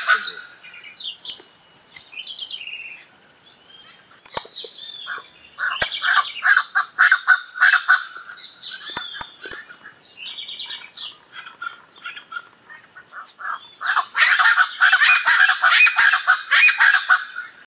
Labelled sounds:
East Brazilian Chachalaca (Ortalis araucuan)